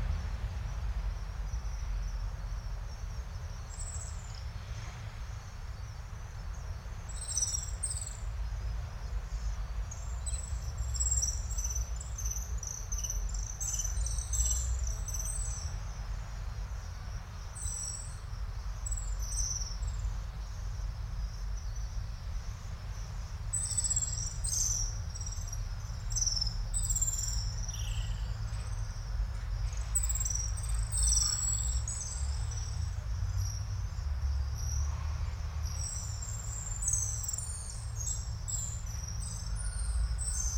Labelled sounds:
Little Swift (Apus affinis)